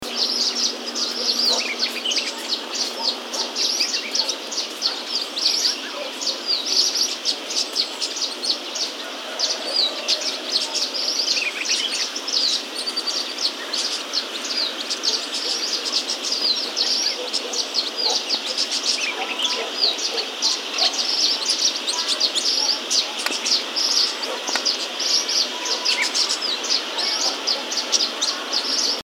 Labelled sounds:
Brown-winged Parrotbill (Sinosuthora brunnea)
- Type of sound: call
- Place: First Bend in the Yangtze River, Yunnan, China
- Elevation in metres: 1800
- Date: 2012-06-14 07:05